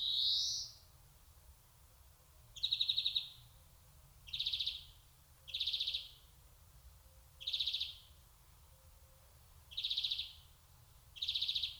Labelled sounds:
European Greenfinch (Chloris chloris)
- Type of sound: song